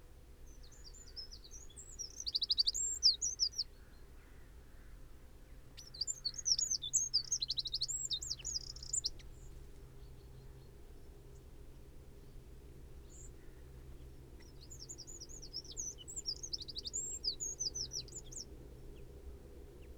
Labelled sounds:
Eurasian Wren (Troglodytes troglodytes)
- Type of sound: song
- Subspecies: troglodytes
- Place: Ryedale District (near West Lutton), North Yorkshire, England, United Kingdom
- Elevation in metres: 90
- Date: 2021-10-23 08:00